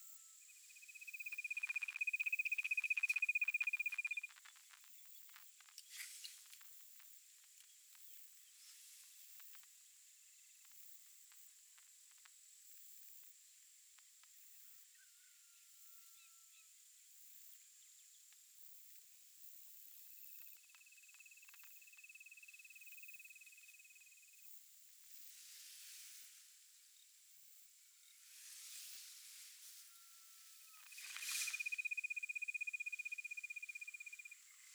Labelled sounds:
Spotted Nothura (Nothura maculosa)
- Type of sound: song
- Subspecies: maculosa
- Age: adult
- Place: Barra do Quaraí, Rio Grande do Sul, Brazil
- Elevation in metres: 60
- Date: 2023-07-27 15:30